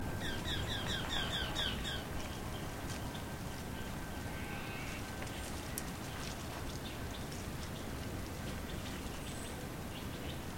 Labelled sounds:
Rufous-crowned Sparrow (Aimophila ruficeps)
- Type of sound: song
- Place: Rubio Canyon, Altadena, San Gabriel Mountains, Los Angeles County, California, United States
- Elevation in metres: 550
- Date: 2017-02-02 08:35